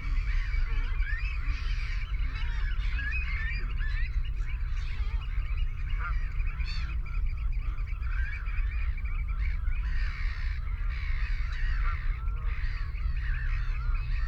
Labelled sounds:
Black-headed Gull (Chroicocephalus ridibundus)
- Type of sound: call